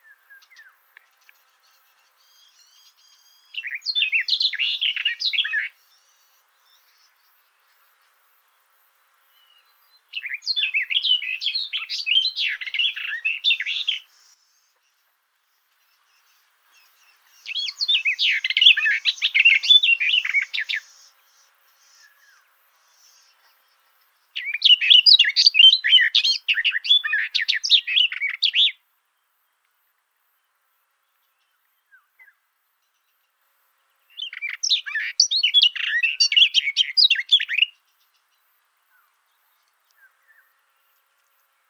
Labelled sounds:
Barred Warbler (Curruca nisoria)
- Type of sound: song